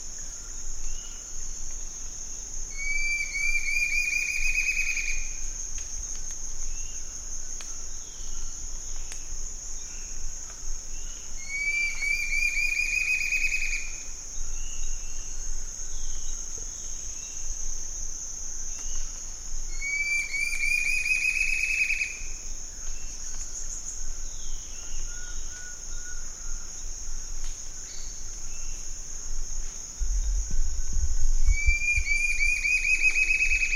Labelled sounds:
Curve-billed Scythebill (Campylorhamphus procurvoides)
- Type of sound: song
- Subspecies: procurvoides
- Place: Saracá-Taquera National Forest, Porto Trombetas, PA, Brazil
- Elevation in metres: 70
- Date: 2014-05-17 08:00
- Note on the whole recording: Wet area in a terra firme forest. After playback